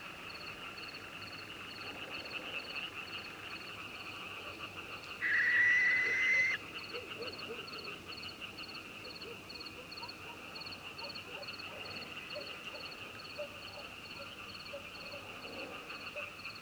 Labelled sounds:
Western Barn Owl (Tyto alba)
- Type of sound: flight call